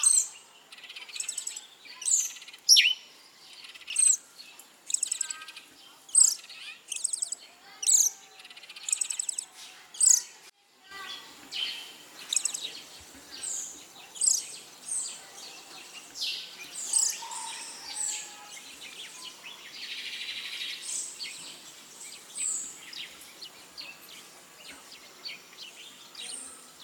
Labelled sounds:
Northern Grey-headed Sparrow (Passer griseus)
- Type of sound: song
- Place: Elmina, Komenda, Central, Ghana
- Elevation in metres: 10
- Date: 2001-01-15 07:00